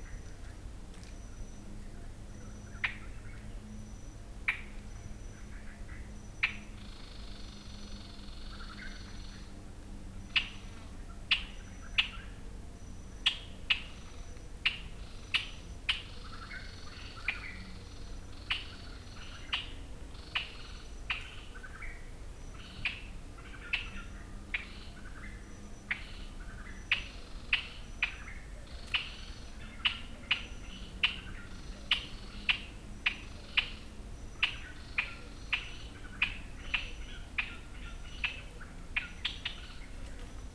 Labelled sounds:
Western Nicator (Nicator chloris)